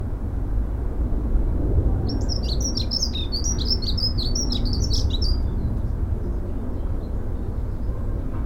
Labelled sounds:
Dunnock (Prunella modularis)
- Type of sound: song
- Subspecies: modularis
- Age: adult
- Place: Arrondissement Brussel-Hoofdstad (near Bruxelles), Bruxelles, Belgium
- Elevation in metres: 20
- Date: 2021-06-16 14:00